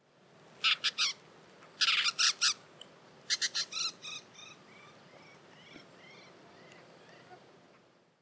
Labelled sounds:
Brown Shrike (Lanius cristatus)
- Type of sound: call
- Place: Donkoi, Vientiane Prefecture, Laos
- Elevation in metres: 160
- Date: 2023-10-19 08:30
- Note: Ad. type cristatus, perched then flying off